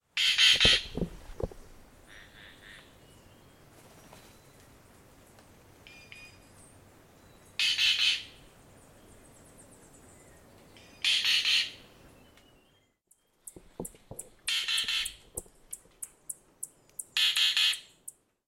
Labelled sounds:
Inca Jay (Cyanocorax yncas)
- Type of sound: call
- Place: Cabañas San Isidro, Cosanga, Napo, Ecuador
- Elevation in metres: 2100
- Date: 2016-07-13 06:00
- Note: One of small group calling at dawn in garden